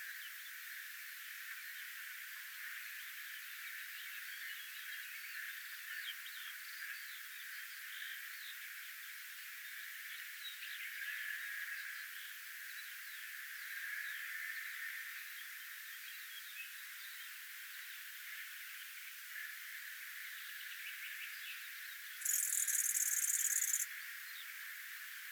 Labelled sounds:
Eurasian Skylark (Alauda arvensis)
- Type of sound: flight call